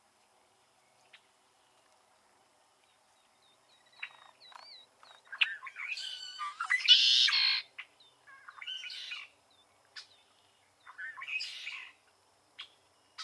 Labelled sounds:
Red-winged Blackbird (Agelaius phoeniceus)